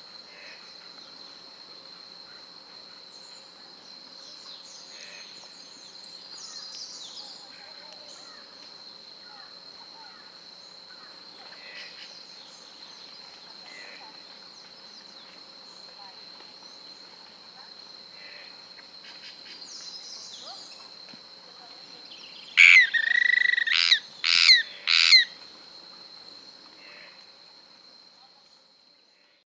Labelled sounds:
Swainson's Flycatcher (Myiarchus swainsoni)
- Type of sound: song